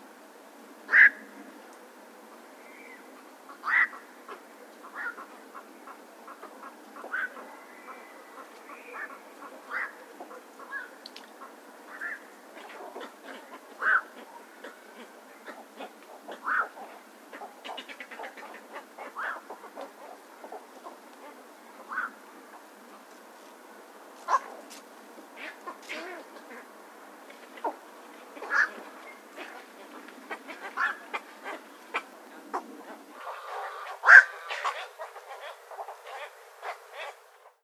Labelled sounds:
Black-crowned Night Heron (Nycticorax nycticorax)
- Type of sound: call
- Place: La Puebla del Río, Sevilla, Andalucía, Spain
- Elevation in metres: 10
- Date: 2016-02-07 19:00
- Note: It is a nocturnal roosting site of cattle egret. They start gathering in the late afternoon. When its darker, night herons start to appear making also vocalizations. I don't know if they were already roosting here or came flying from another place